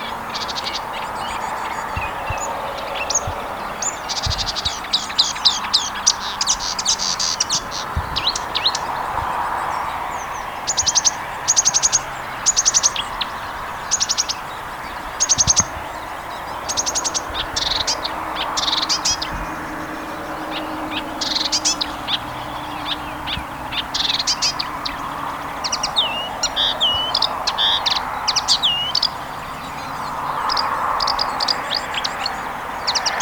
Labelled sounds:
Marsh Warbler (Acrocephalus palustris)
- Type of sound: song